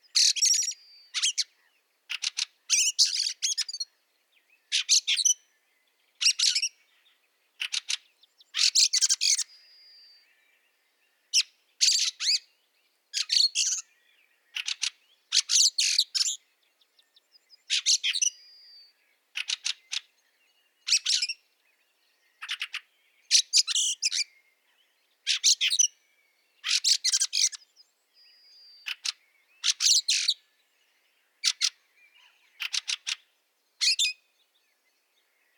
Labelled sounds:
Fieldfare (Turdus pilaris)
- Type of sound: song